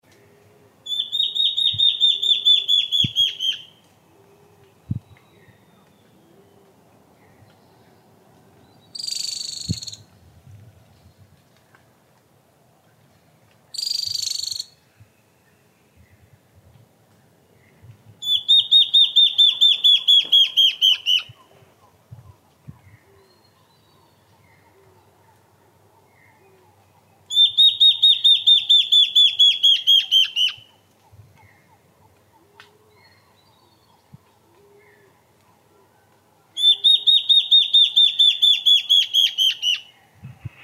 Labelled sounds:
Black-faced Antbird (Myrmoborus myotherinus)
- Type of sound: call, song
- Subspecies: ochrolaemus
- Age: adult
- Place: Fazenda Fartura, Santana do Araguaia, Pará, Brazil
- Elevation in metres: 200
- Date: 2022-05-23 06:00